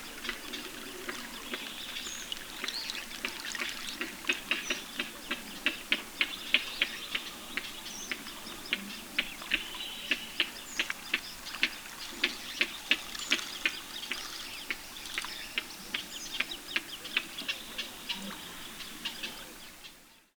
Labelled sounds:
African Finfoot (Podica senegalensis)
- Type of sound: call